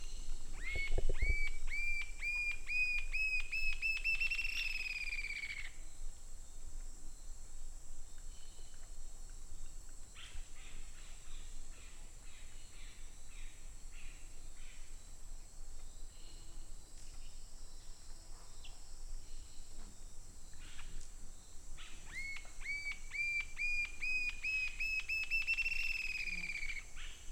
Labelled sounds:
White-chinned Jacamar (Galbula tombacea)
- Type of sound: song
- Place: Sani Lodge, Sucumbíos, Ecuador
- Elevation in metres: 240
- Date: 2022-07-23 17:30